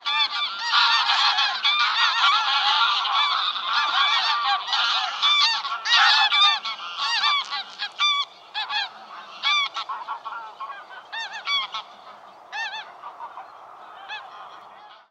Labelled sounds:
Greylag Goose (Anser anser)
- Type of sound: flight call
- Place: Degernäs, Umeå, Västerbottens län, Sweden
- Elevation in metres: 10
- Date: 2020-08-25 09:00